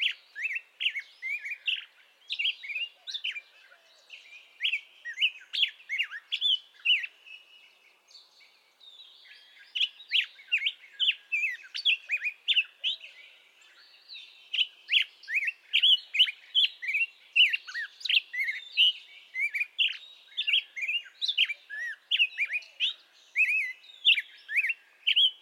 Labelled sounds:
Black-headed Grosbeak (Pheucticus melanocephalus)
- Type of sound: song